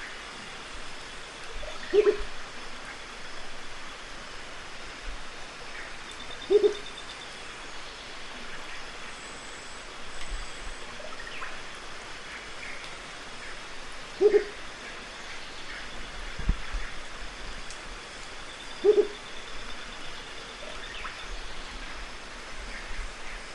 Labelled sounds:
Rufous Motmot (Baryphthengus martii)
- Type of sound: song